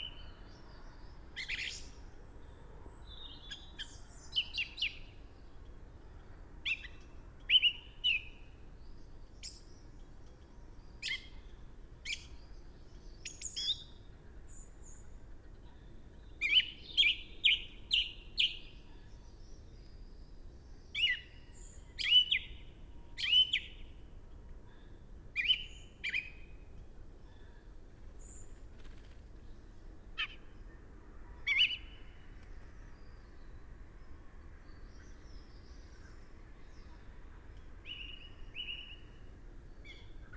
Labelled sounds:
Song Thrush (Turdus philomelos)
- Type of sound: song